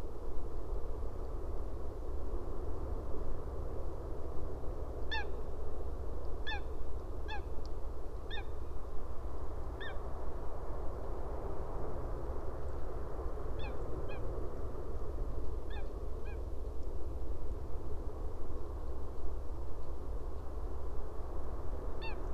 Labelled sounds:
Eurasian Coot (Fulica atra)